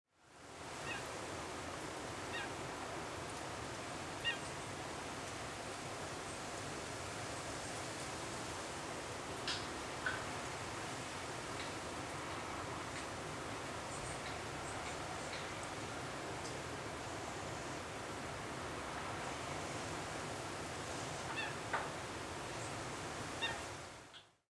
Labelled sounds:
Eurasian Coot (Fulica atra)
- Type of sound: nocturnal flight call
- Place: Cordes-sur-Ciel, Tarn, Occitanie, France
- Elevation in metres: 280
- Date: 2022-02-18 18:45
- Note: High-pass filtered. fr2 + clippy stereo em272